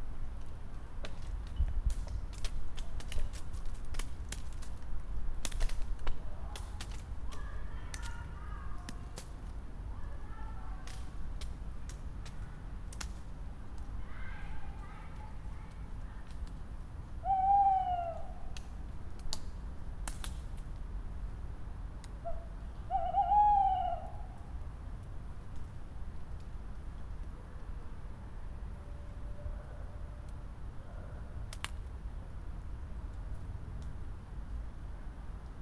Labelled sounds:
Tawny Owl (Strix aluco)
- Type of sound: song